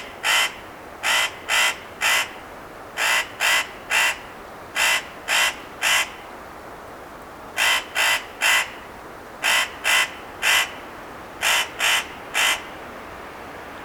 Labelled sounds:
Spotted Nutcracker (Nucifraga caryocatactes)